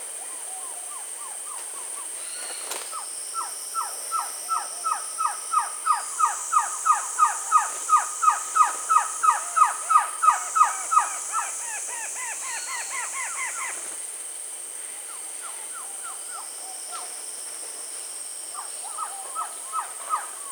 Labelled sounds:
Green-backed Trogon (Trogon viridis)
- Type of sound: song
- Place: Sani Lodge, Sucumbíos, Ecuador
- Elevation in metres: 240
- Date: 2019-04-29 15:00